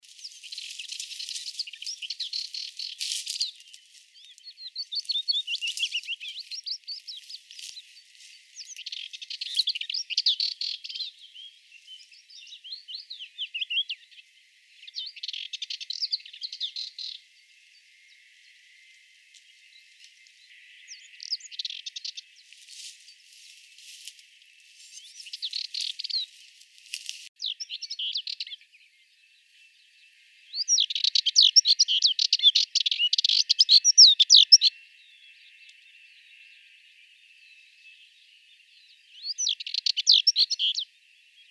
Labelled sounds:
Sardinian Warbler (Curruca melanocephala)
- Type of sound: song
- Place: Prissé, Saône-et-Loire, Burgandy, France
- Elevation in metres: 420
- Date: 2007-04-25 06:00